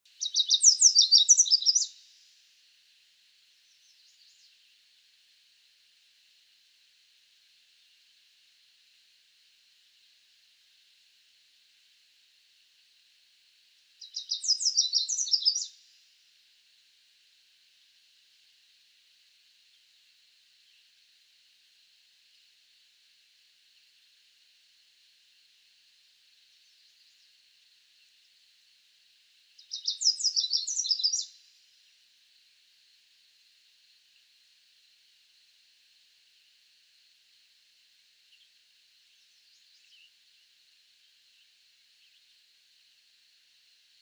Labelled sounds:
American Yellow Warbler (Setophaga aestiva)
- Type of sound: song
- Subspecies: morcomi
- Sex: male
- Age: adult
- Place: Kingston Canyon, Toiyabe Range, Nevada, United States
- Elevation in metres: 2100
- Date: 2018-06-06 20:29
- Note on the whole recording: vesper song, switching song types